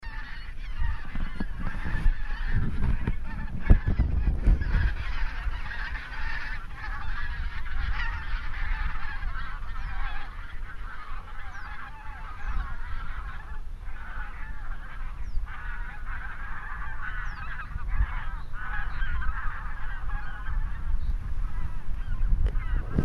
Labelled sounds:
Tundra Bean Goose (Anser serrirostris)
- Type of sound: flight call
- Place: Gmina Barczewo, olsztyński, warmińsko-mazurskie, Poland
- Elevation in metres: 120
- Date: 2019-09-22 17:30